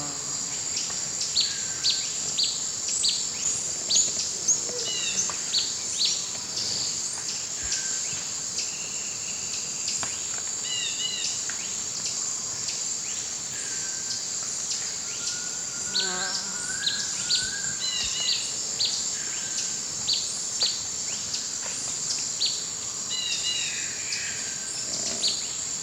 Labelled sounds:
Blackish Pewee (Contopus nigrescens)
- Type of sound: call